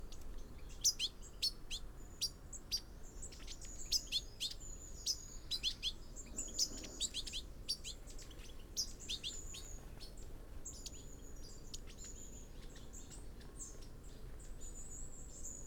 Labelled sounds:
European Goldfinch (Carduelis carduelis)
- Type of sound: call, flight call
- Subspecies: carduelis
- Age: adult
- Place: Ryedale District (near West Lutton), North Yorkshire, England, United Kingdom
- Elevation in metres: 100
- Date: 2019-09-22 08:53
- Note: Goldfinch call ... parabolic ... not filtered ... background noise